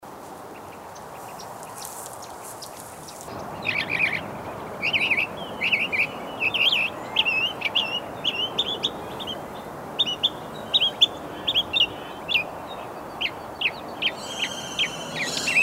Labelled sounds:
Northern Mockingbird (Mimus polyglottos)
- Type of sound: song
- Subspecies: polyglottos
- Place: Sunset Park, Las Vegas, Nevada, United States
- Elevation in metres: 300
- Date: 2009-03-12